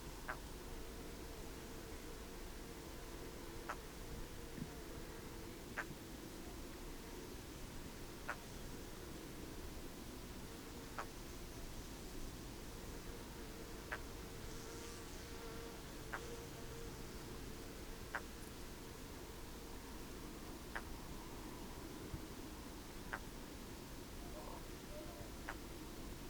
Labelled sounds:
Willow Ptarmigan (Lagopus lagopus)